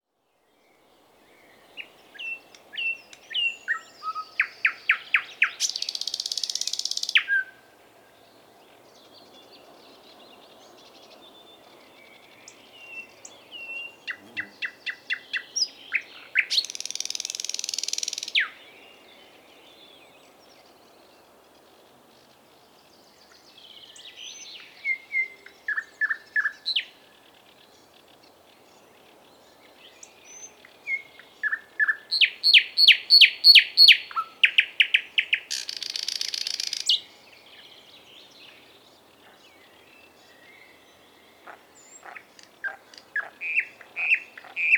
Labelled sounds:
Thrush Nightingale (Luscinia luscinia)
- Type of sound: song
- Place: Porvarinlahti, Helsinki, Uusimaa, Finland
- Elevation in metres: 0
- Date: 2021-05-15 07:50
- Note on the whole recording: Beautiful singing